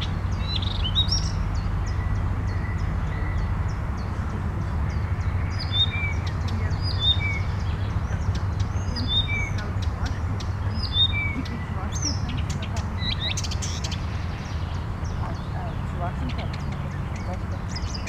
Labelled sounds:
Blyth's Reed Warbler (Acrocephalus dumetorum)
- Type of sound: song